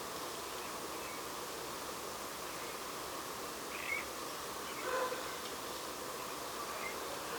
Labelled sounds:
Sandwich Tern (Thalasseus sandvicensis)
- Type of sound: nocturnal flight call
- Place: Premià de Mar, Spain
- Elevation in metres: 0
- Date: 2021-05-12 23:00